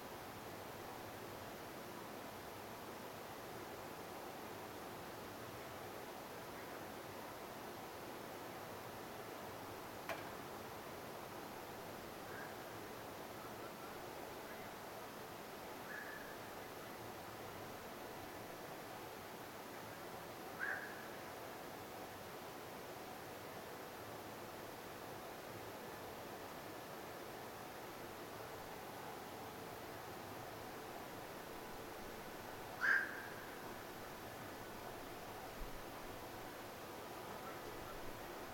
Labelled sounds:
Black-crowned Night Heron (Nycticorax nycticorax)
- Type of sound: nocturnal flight call